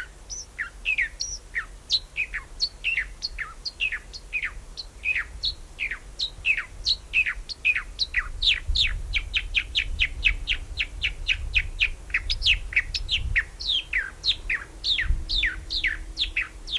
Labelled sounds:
Bahama Mockingbird (Mimus gundlachii)
- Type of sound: song